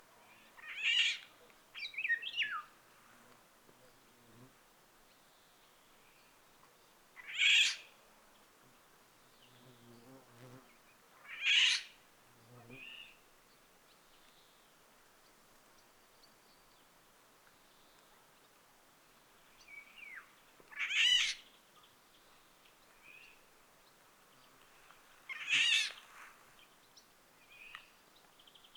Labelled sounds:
Eurasian Golden Oriole (Oriolus oriolus)
- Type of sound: call
- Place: Kampinos NP, mazowieckie, Poland
- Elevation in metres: 70
- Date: 2020-07-13 19:15